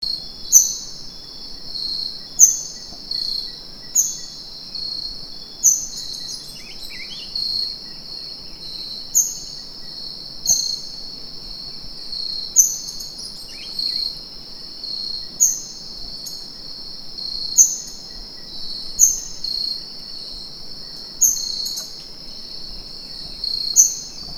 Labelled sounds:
Buff-throated Saltator (Saltator maximus)
- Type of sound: call, song
- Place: Santa Cruz Cabrália, Bahia, Brazil
- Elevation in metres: 130
- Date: 2014-05-31 06:30
- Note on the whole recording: FCF01027 - Fonoteca Casa da Floresta